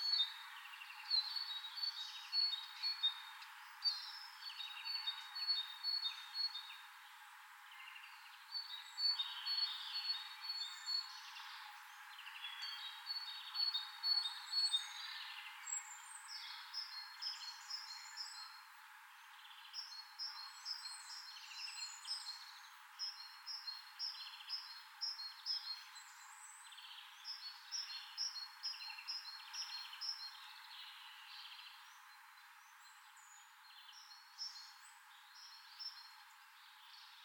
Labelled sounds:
Great Tit (Parus major)
- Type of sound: call